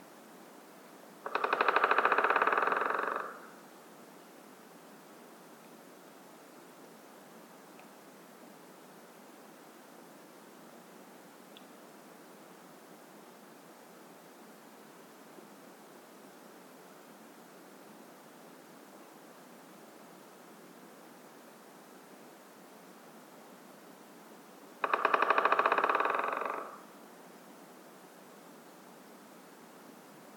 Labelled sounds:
White-backed Woodpecker (Dendrocopos leucotos)
- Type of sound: drumming
- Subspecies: leucotos
- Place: Bieszczady Mountains, Poland
- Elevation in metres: 700
- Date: 2020-03-10 14:15
- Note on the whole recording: 3 drummings in 0:01, 0:24, 0:48